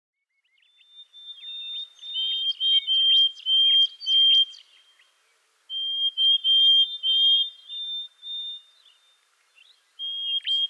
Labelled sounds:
Pied Honeyeater (Certhionyx variegatus)
- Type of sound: song
- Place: Mount Wood Homestead area, Sturt NP, New South Wales, Australia
- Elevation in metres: 130
- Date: 2020-08-27 10:00